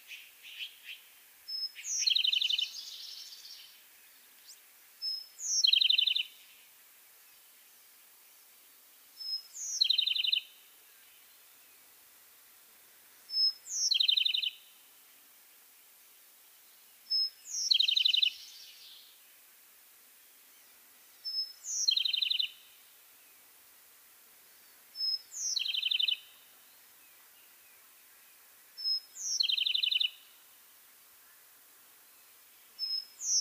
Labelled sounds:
Bewick's Wren (Thryomanes bewickii)
- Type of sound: song